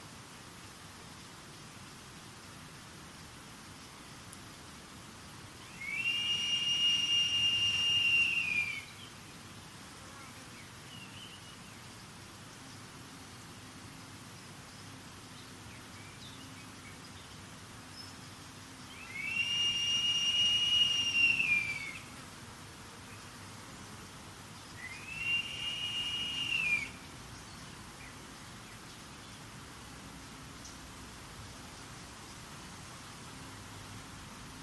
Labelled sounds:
European Honey Buzzard (Pernis apivorus)
- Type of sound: call